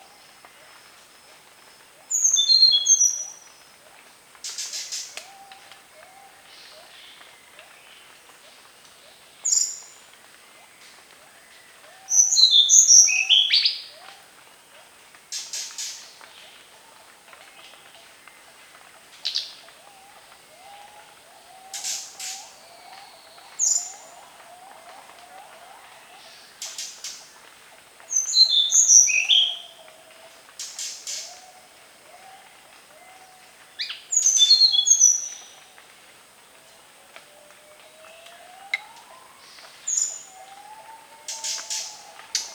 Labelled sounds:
Indochinese Blue Flycatcher (Cyornis sumatrensis)